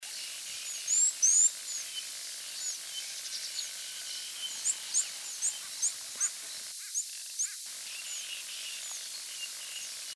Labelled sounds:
Red-cheeked Cordon-bleu (Uraeginthus bengalus)
- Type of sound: call
- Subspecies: bengalus
- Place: Baringo Cliffs, Lake Baringo, Kenya
- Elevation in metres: 1000
- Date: 2018-11-20 09:03